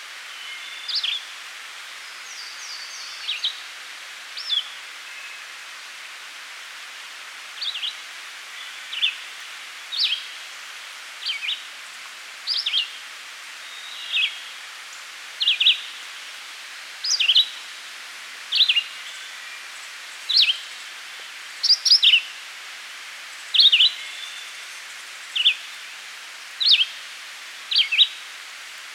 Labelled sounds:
Red-eyed Vireo (Vireo olivaceus)
- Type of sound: song